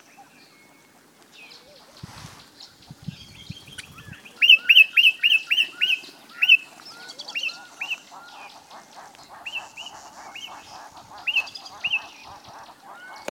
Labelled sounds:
Kalahari Scrub Robin (Cercotrichas paena)
- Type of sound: song